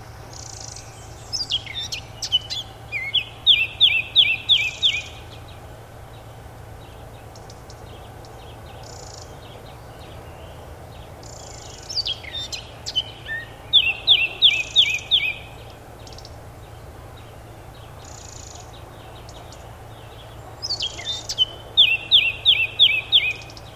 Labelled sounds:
Eurasian Blackcap (Sylvia atricapilla)
- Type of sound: song